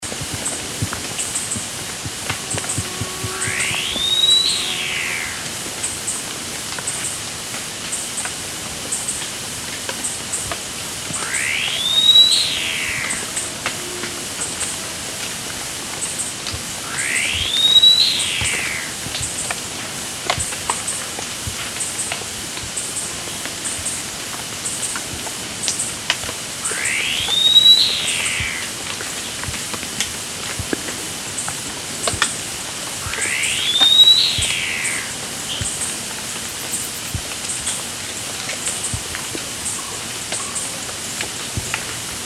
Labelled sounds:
Swallow-tailed Nightjar (Uropsalis segmentata)
- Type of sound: song
- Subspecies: segmentata
- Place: Pichincha: Tandayapa ridge 3 km SSW Tandayapa, Ecuador
- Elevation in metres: 2300
- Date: 1998-08-01 6:15